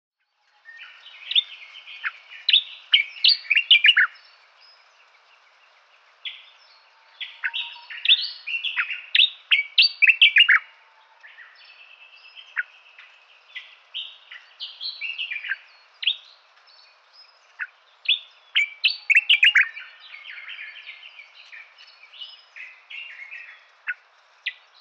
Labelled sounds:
Sakhalin Grasshopper Warbler (Helopsaltes amnicola)
- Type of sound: song
- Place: Oketo Lake forest, Hokkaido, Japan
- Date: 2015-06-02 6:00